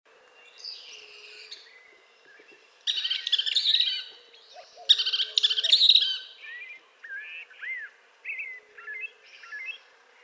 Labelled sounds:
Thick-billed Kingbird (Tyrannus crassirostris)
- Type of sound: call
- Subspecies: pompalis
- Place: Cañón Cieneguilla, Alamos, Sonora, MX, Mexico
- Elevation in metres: 400
- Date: 2018-05-14 05:31
- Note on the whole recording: several interesting calls at the start, another near the end, then, interval shortened at 0:57, one more